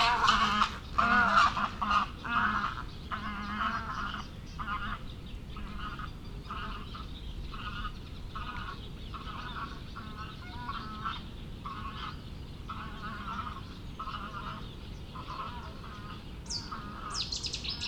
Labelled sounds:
Greylag Goose (Anser anser)